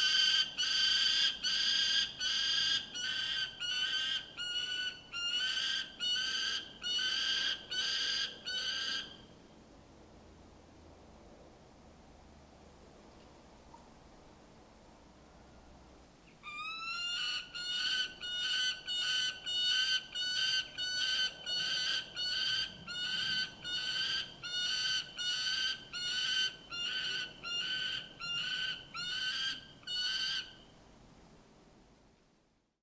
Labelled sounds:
Peregrine Falcon (Falco peregrinus)
- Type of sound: begging call